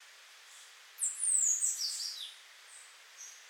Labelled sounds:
St. Lucia Black Finch (Melanospiza richardsoni)
- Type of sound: song
- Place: near Praslin, St Lucia
- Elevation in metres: 20
- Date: 2005-07-17 09:30